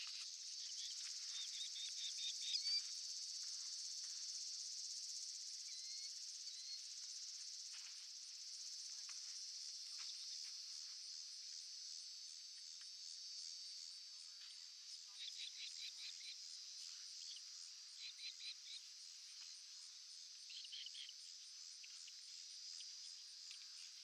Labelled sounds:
Forster's Tern (Sterna forsteri)
- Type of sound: begging call
- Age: juvenile
- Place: Prewitt Reservoir, Washington County, Colorado, United States
- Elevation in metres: 1200
- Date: 2016-08-03 16:15
- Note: Sounds from 2 juvs sitting on sandy shoreline of small island next to two adults. Recording amplified and filtered